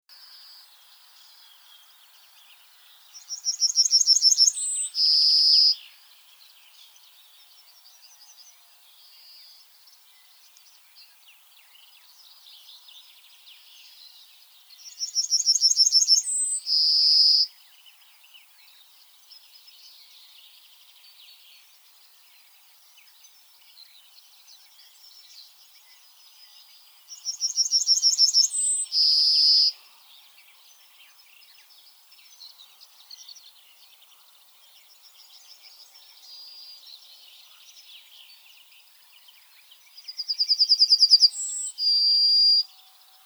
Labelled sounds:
Yellowhammer (Emberiza citrinella)
- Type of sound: song
- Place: Weiher near Finning, Landsberg am Lech, Oberbayern, Bayern, Germany
- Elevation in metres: 650
- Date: 2015-06-18 05:07
- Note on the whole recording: changes first in 00:40 its type of strophe. Second Yellowhammer in the background